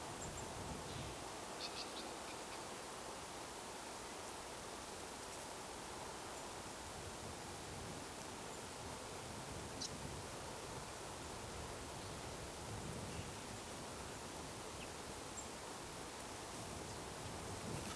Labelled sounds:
Common Starling (Sturnus vulgaris)